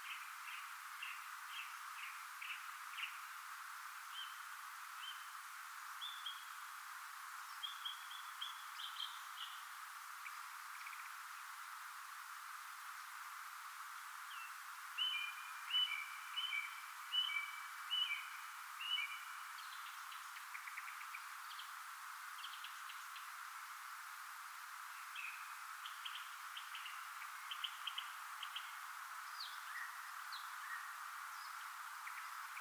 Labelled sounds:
Song Thrush (Turdus philomelos)
- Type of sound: song